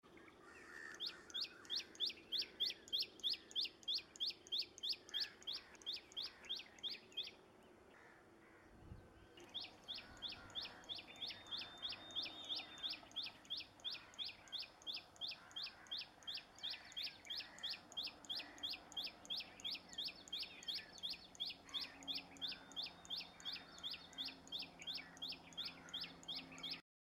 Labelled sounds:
Common Tailorbird (Orthotomus sutorius)
- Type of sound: call
- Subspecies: guzuratus
- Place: Bandar Zira, Amravati, Maharashtra, India
- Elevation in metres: 440
- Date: 2010-04-05 07:30
- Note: Breeding male calling for mate vigorously